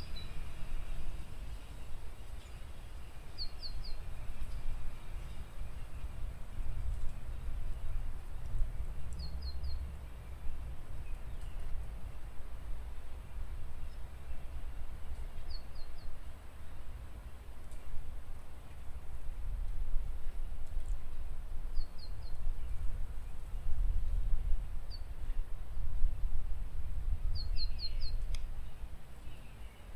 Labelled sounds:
Great Tit (Parus major)